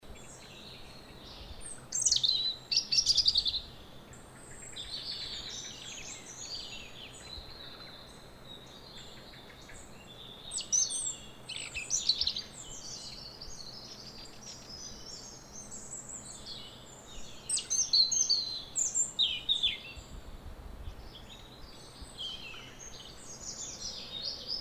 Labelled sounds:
European Robin (Erithacus rubecula)
- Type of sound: song
- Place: Collbató, Baix Llobregat, Catalonia, Spain
- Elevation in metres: 550
- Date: 2009-10-12 9:33